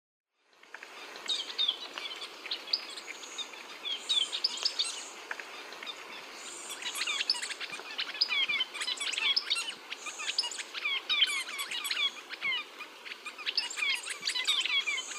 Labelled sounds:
Chestnut-breasted Chlorophonia (Chlorophonia pyrrhophrys)
- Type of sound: call, song
- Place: El Palmar - arriba del Silencio, Corregimiento de Juntas, Ibagué, Tolima, Colombia
- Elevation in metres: 2600
- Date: 2017-10-19 13:14
- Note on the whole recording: Una pareja, aparentemente en cortejo, en un árbol de aproximadamente unos 8 metros en el dosel. Al final se describe el despliegue comportamental de cortejo observado. Se presentan los mismos individuos de la grabación XC424642 Grabación hecha en el marco del Proyecto "Estudio técnico y participativo de la biodiversidad aviar del municipio de Ibagué – Tolima, como estrategia para la consolidación del ecoturismo de aves, la conservación de sus hábitats y el desarrollo de procesos de educación ambiental" Universidad de Ibagué - Rednatur - Colciencias